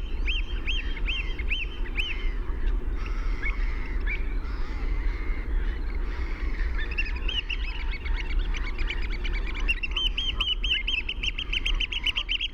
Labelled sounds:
Canada Goose (Branta canadensis)
- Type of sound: call